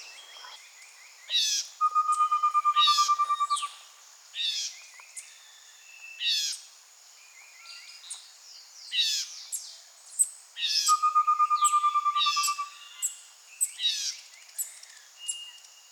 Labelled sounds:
Amazonian Pygmy Owl (Glaucidium hardyi)
- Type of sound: song